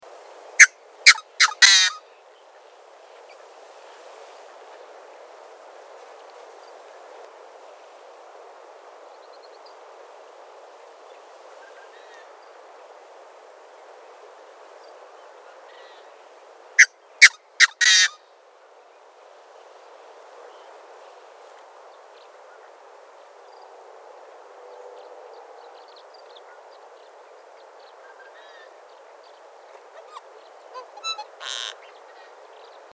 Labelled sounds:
Yellow-headed Blackbird (Xanthocephalus xanthocephalus)
- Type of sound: song
- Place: Walden Reservoir, Jackson Co., Colorado, United States
- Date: 2007-06-03 16:00